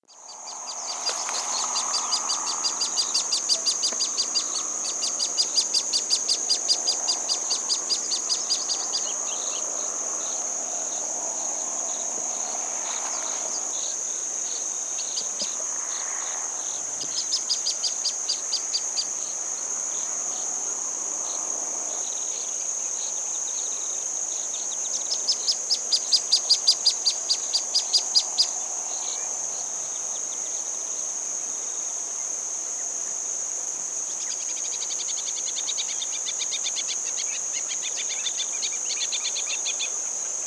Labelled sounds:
Long-tailed Reed Finch (Donacospiza albifrons)
- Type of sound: song
- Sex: male
- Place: Laguna, Santa Catarina, Brazil
- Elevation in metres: 0
- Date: 2015-01-27 07:00